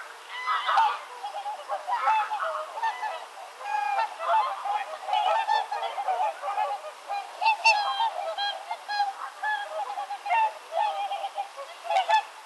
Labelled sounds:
Whooper Swan (Cygnus cygnus)